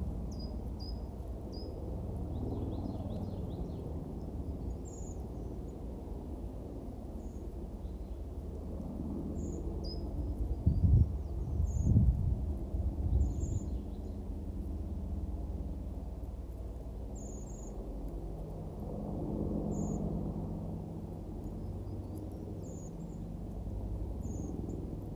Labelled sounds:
Short-toed Treecreeper (Certhia brachydactyla)
- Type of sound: call
- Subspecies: dorotheae
- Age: adult
- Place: Persephone Hiking Trail (near Troodos), Limassol, Cyprus
- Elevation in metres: 1700
- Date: 2023-04-20 11:00
- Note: Calls from two birds (pair?) on pines